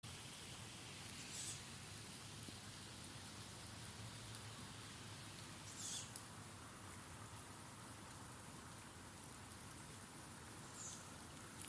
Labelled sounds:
Tawny Owl (Strix aluco)
- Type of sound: call
- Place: Great Britain (near Wolvey), Warwickshire, England, United Kingdom
- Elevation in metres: 100
- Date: 2019-07-11 23:00
- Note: Juvenile Tawny Owl, id'd via the forums. Thanks for the help!